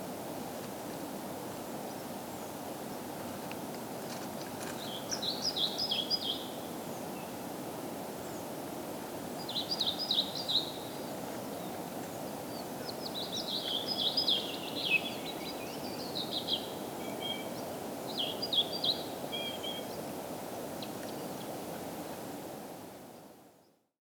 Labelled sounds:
European Pied Flycatcher (Ficedula hypoleuca)
- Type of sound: song